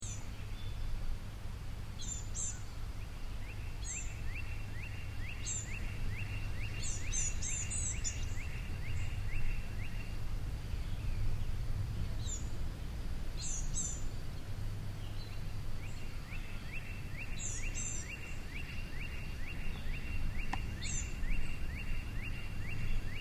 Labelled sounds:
Blue-grey Gnatcatcher (Polioptila caerulea)
- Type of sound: song
- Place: Trail Wood Sanctuary, Hampton, Windham County, Connecticut, United States
- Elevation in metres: 160
- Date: 2014-05-25 18:00
- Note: Pair was foraging, 12 meters distant and 4m up in small tree at edge of meadow. Late afternoon after rain shower, when insect and bird activity increased